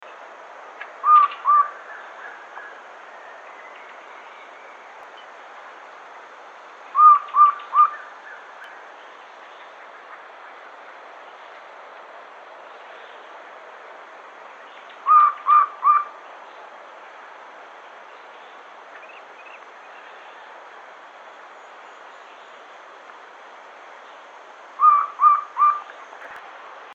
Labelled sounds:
Coquerel's Coua (Coua coquereli)
- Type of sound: call
- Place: Ampijoroa Station, Ankarafonsika NP, Mahajanga Prov., Madagascar
- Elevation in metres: 120
- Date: 2010-11-22 15:46